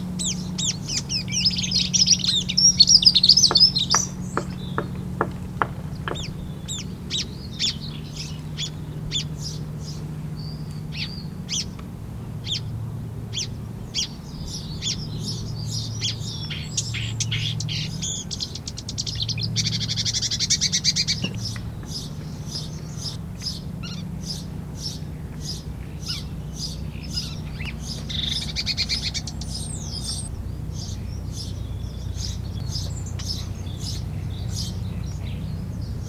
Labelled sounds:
Marsh Warbler (Acrocephalus palustris)
- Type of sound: song